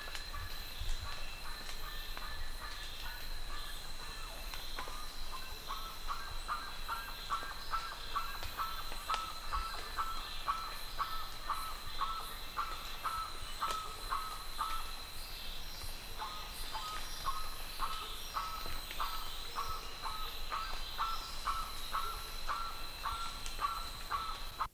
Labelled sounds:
Cauca Guan (Penelope perspicax)